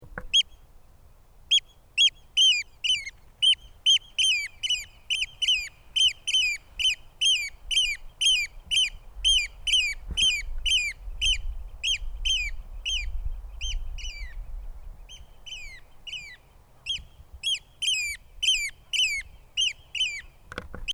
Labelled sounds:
Eurasian Oystercatcher (Haematopus ostralegus)
- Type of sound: call, flight call
- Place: Shetland Islands, Scotland, United Kingdom
- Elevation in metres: 30
- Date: 2019-05-08 05:55
- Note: Call followed by flight call from bird on territory